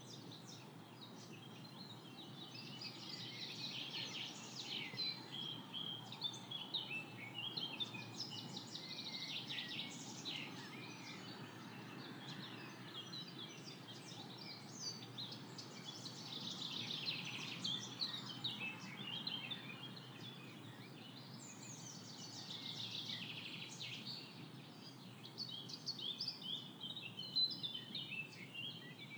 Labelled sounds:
Eurasian Blackcap (Sylvia atricapilla)